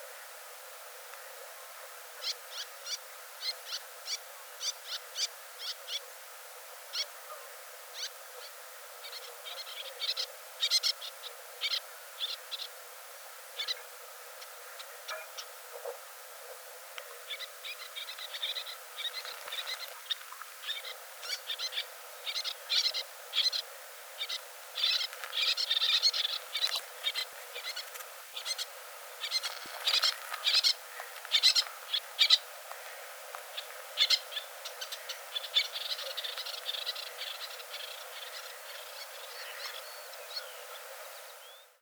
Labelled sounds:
Little Tern (Sternula albifrons)